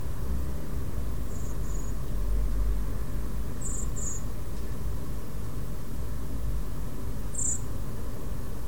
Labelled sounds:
Common Blackbird (Turdus merula)
- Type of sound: flight call, nocturnal flight call
- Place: Great Britain (near Hunmanby), North Yorkshire, England, United Kingdom
- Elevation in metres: 60
- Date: 2020-11-09 21:00